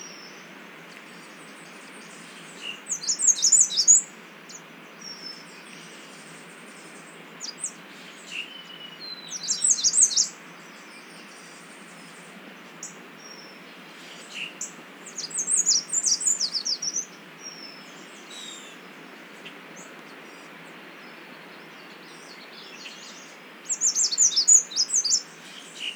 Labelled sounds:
American Redstart (Setophaga ruticilla)
- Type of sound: song